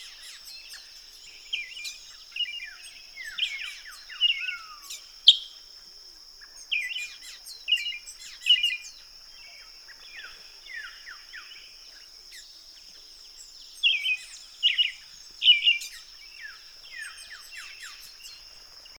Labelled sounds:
Black-billed Thrush (Turdus ignobilis)